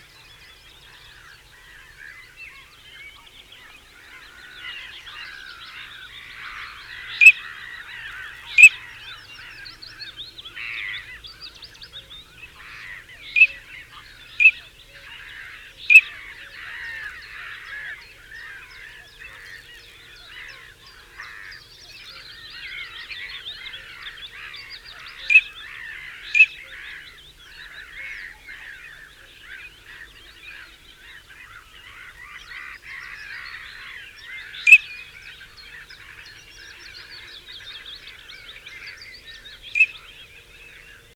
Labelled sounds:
Eurasian Teal (Anas crecca)
- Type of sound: call